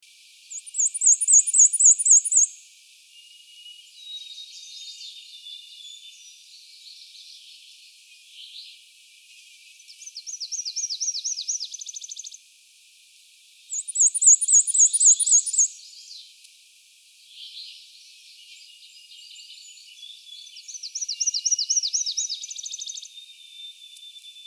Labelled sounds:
Black-and-white Warbler (Mniotilta varia)
- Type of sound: song
- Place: Stony River Road, Lake Co., Minnesota, United States
- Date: 2007-06-11 11:20